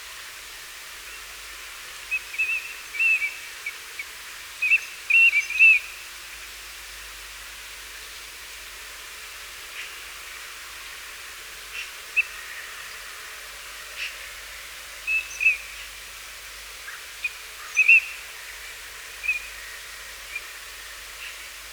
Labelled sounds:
Eurasian Teal (Anas crecca)
- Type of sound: song